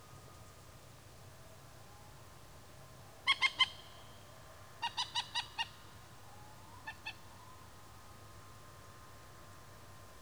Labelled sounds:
Common Moorhen (Gallinula chloropus)
- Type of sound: call, flight call, nocturnal flight call
- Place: Arrondissement de la Rochelle (near Saint-Xandre), Charente-Maritime, Nouvelle-Aquitaine, France
- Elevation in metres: 20
- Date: 2024-02-13 00:26